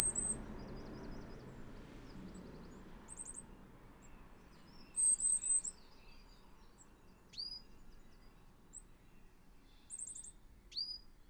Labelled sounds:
Coal Tit (Periparus ater)
- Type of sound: call
- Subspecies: britannicus
- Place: Ryedale District (near Helperthorpe), North Yorkshire, England, United Kingdom
- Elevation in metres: 80
- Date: 2018-04-13 04:25